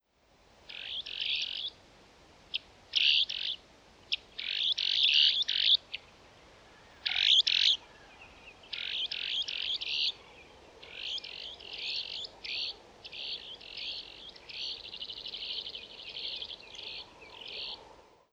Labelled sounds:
Broad-billed Sandpiper (Calidris falcinellus)
- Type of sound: song
- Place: Övre Soppero, Kiruna Municipality, Norrbottens län, Sweden
- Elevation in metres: 380
- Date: 2021-06-01 23:00